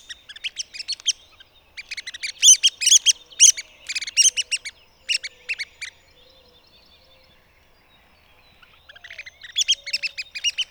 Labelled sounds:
Red-cockaded Woodpecker (Leuconotopicus borealis)
- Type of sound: call